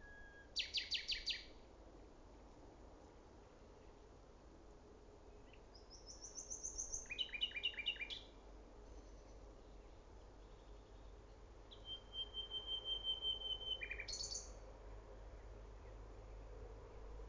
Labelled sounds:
Common Nightingale (Luscinia megarhynchos)
- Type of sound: song